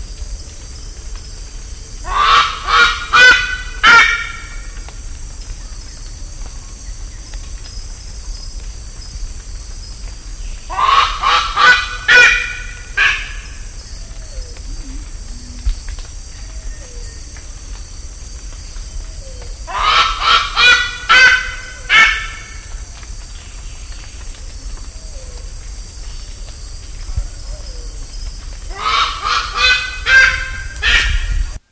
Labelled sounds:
Black-billed Brushturkey (Talegalla fuscirostris)
- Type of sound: song